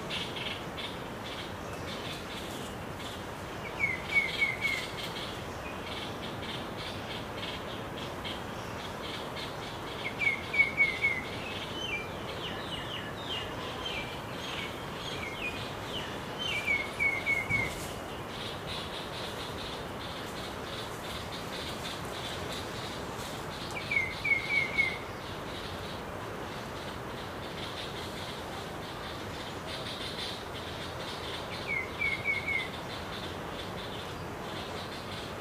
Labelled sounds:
Rufous-capped Babbler (Cyanoderma ruficeps)
- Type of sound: song